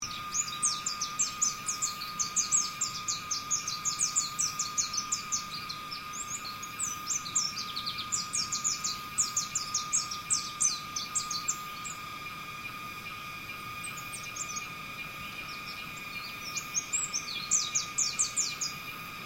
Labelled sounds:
Warbling White-eye (Zosterops japonicus)
- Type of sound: song
- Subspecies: pectoralis
- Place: Negros; Mt. Talinas area, near Valencia, Philippines
- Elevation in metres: 1250
- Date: 2010-05-09
- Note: Previously published on AVoCet as AV10838. Certainty: 100%. ID determined by: not specifically indicated; recordist normally sees birds recorded and indicates if any question. GPS: recordist's estimate